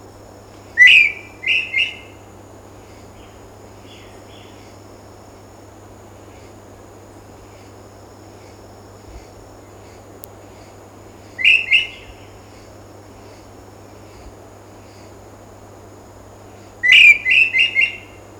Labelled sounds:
Brown Tinamou (Crypturellus obsoletus)
- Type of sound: call